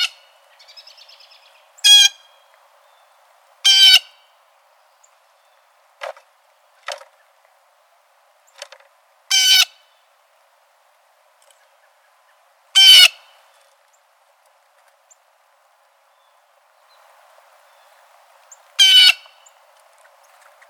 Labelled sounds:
Blue Jay (Cyanocitta cristata)
- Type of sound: call